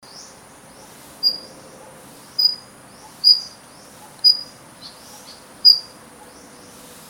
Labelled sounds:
Sakhalin Leaf Warbler (Phylloscopus borealoides)
- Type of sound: call
- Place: King's park, Thailand
- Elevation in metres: 0
- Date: 2024-01-04 08:30